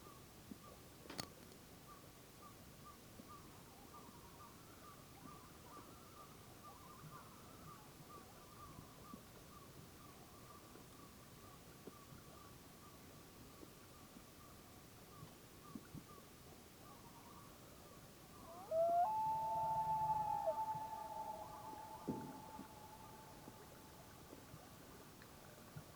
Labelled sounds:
Common Loon (Gavia immer)